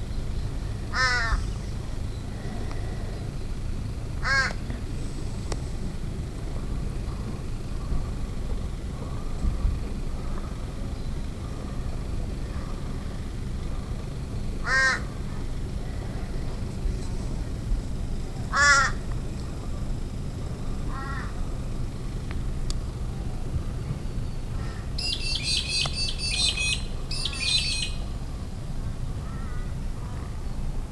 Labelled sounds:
Magpie-lark (Grallina cyanoleuca)
- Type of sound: call